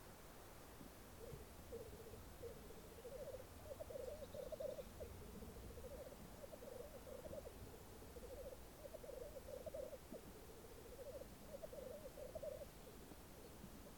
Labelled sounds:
Black Grouse (Lyrurus tetrix)
- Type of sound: song
- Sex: male
- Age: adult
- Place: Arrondissement de Grenoble (near Corrençon-en-Vercors), Isere, Auvergne-Rhône-Alpes, France
- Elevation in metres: 1800
- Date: 2023-06-15 06:03